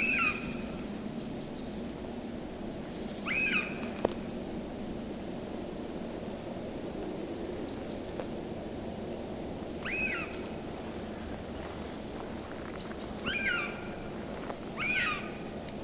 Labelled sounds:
Goldcrest (Regulus regulus)